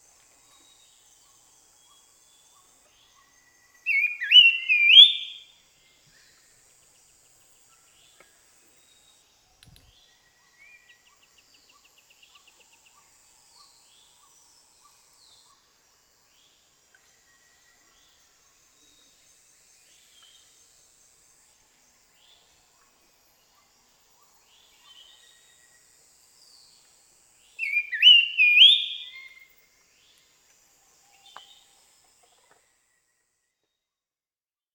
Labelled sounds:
White-chested Babbler (Pellorneum rostratum)
- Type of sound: song